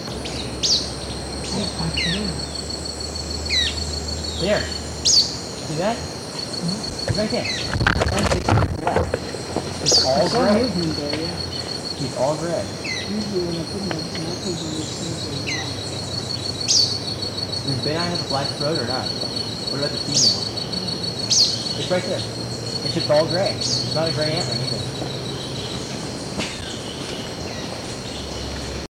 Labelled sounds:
Plain-winged Antwren (Myrmotherula behni)
- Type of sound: calls